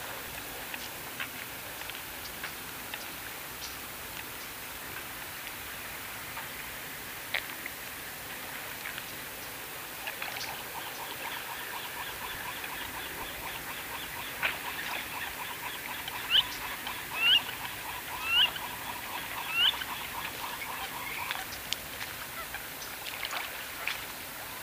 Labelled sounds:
Black-necked Grebe (Podiceps nigricollis)
- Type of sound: call